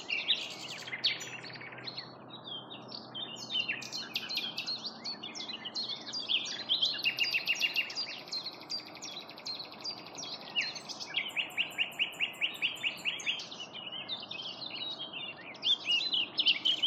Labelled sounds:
Common Nightingale (Luscinia megarhynchos)
- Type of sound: song